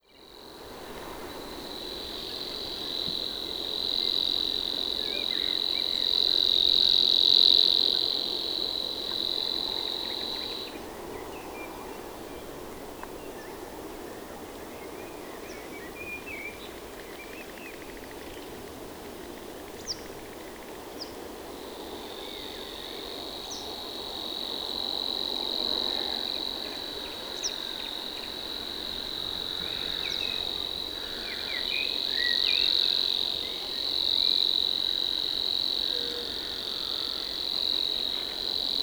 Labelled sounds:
Savi's Warbler (Locustella luscinioides)
- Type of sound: song
- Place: The platform, Sweden
- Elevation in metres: 0
- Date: 2023-05-13 21:35